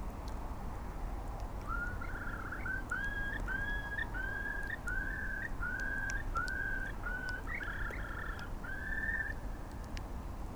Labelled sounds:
Eurasian Curlew (Numenius arquata)
- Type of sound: call
- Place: Kerlouan, France
- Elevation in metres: 10
- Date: 2024-01-26 23:30